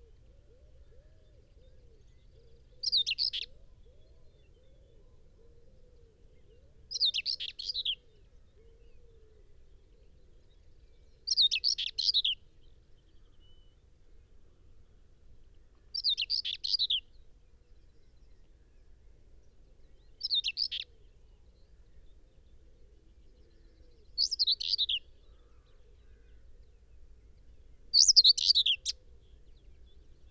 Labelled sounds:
Common Whitethroat (Curruca communis)
- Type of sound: song